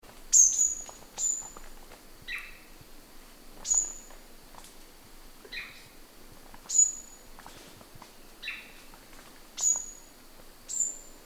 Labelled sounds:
White-rimmed Warbler (Myiothlypis leucoblephara)
- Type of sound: chamado e canto
- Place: Brejos de Salesópolis, Salesopolis, São Paulo, Brazil
- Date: 2016-05-14 10:35
- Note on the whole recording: remarks:3 indivíduos visualizados; habitat:Mata Atlântica; recorder:Sony PCM-M10; microphone:Sennheiser ME-066; volume setting:5.; weather:Nublado